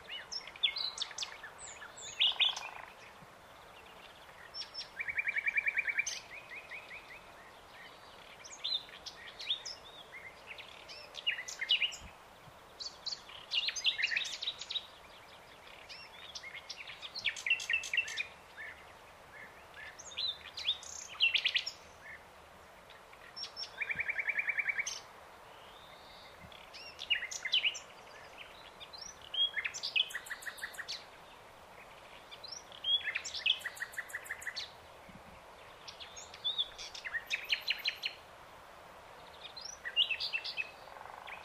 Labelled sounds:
Common Nightingale (Luscinia megarhynchos)
- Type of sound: song